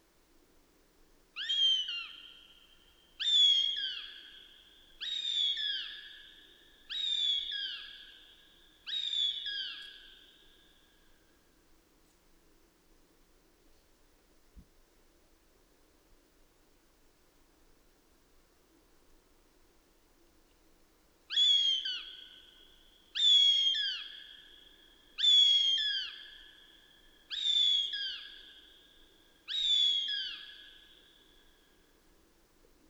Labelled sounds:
Northern Goshawk (Accipiter gentilis)
- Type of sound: begging call
- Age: juvenile
- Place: Bäcksjön, Umeå, Västerbottens län, Sweden
- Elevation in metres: 70
- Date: 2018-08-04 21:00
- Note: At least two birds in the area